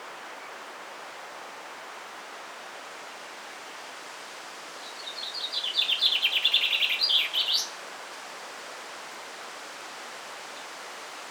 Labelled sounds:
Common Chaffinch (Fringilla coelebs)
- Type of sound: song